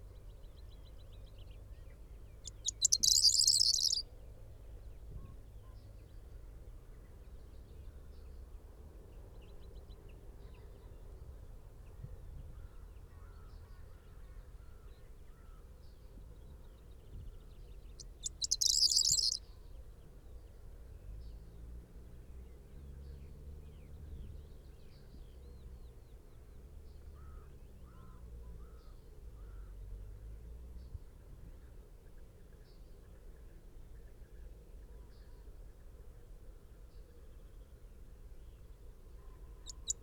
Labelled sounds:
Corn Bunting (Emberiza calandra)
- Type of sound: song